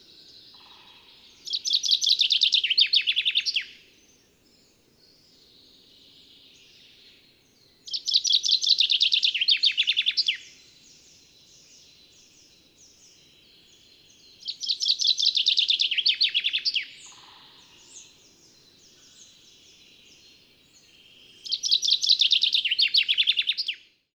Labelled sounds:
Common Chaffinch (Fringilla coelebs)
- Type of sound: song